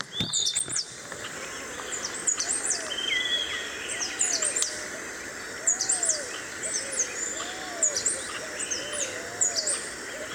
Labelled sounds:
Bicolored Conebill (Conirostrum bicolor)
- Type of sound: song
- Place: Macouria, Pointe liberté, French Guiana
- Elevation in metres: 10
- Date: 2023-02-19 07:35